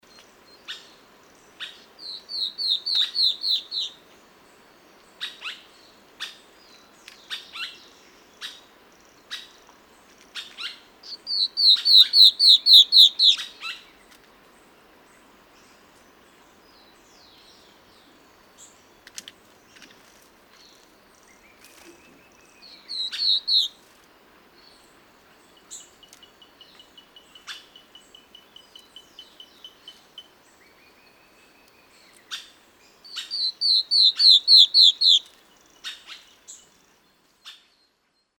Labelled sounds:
Star-throated Antwren (Rhopias gularis)
- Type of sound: song
- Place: Parque do Zizo, Sao Paulo state, Brazil
- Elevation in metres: 650
- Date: 2006-11-08 16:36